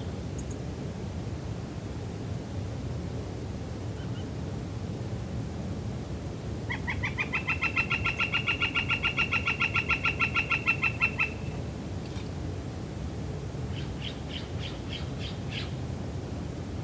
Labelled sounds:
Northern Flicker (Colaptes auratus)
- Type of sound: call